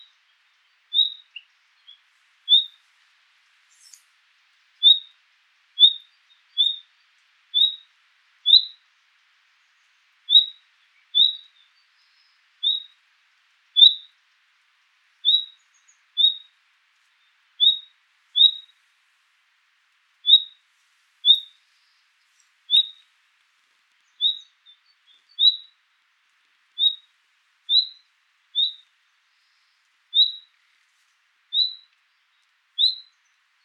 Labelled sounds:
Common Nightingale (Luscinia megarhynchos)
- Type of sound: call
- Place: Limoges, Haute-Vienne, Nouvelle-Aquitaine, France
- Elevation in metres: 220
- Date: 2019-04-25 12:15